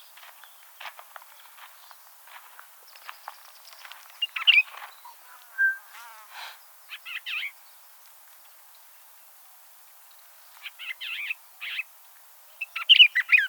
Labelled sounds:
Somali Bulbul (Pycnonotus somaliensis)
- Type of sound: song